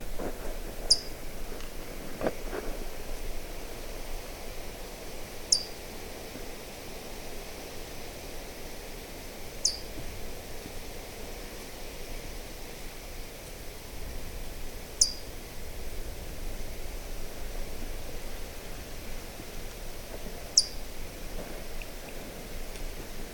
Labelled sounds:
California Towhee (Melozone crissalis)
- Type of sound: call
- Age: adult
- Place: San Antonio de la Sierra, Baja Sur, Mexico
- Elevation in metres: 750
- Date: 2022-02-05 09:00